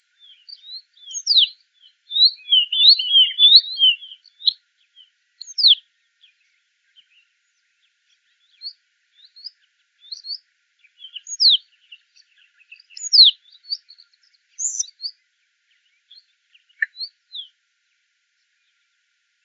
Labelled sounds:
Kalahari Scrub Robin (Cercotrichas paena)
- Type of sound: call
- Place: Klerksdorp, Southern DC, North West, South Africa
- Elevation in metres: 1400
- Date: 2018-11-17 06:00